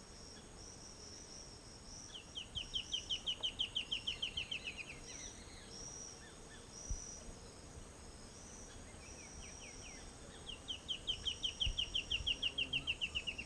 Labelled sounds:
Moustached Antwren (Myrmotherula ignota)